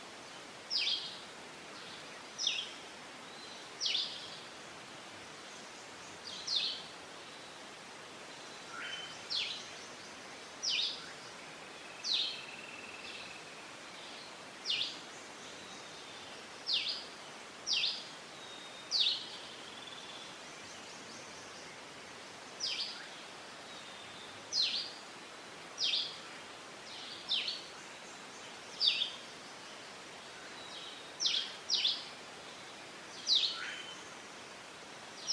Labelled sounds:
Chivi Vireo (Vireo chivi)
- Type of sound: song